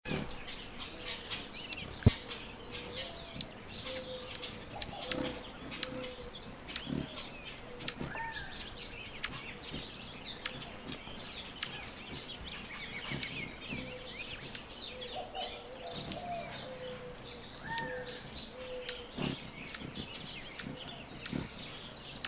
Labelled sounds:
Rivoli's Hummingbird (Eugenes fulgens)
- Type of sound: call, interaction, rattle
- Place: Portal, Arizona, United States
- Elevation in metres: 1400
- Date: 2011-05-12 13:25